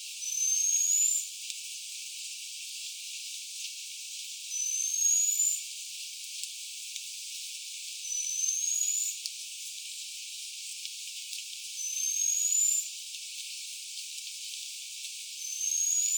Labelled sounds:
Black-streaked Puffbird (Malacoptila fulvogularis)
- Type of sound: song